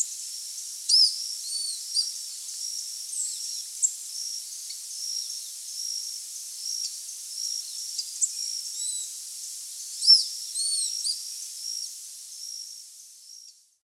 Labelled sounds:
Rufous-thighed Kite (Harpagus diodon)
- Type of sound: call